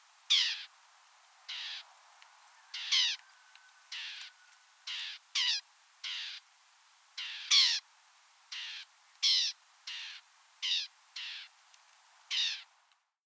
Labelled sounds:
Dartford Warbler (Curruca undata)
- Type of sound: call
- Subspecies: undata
- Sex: female, male
- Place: Carloforte, Provincia di Carbonia-Iglesias, Sardegna, Italy
- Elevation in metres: 10
- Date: 2017-05-10 08:00
- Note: female calling in the background, Mediterranean scrubland/garrigue vegetation on stony slope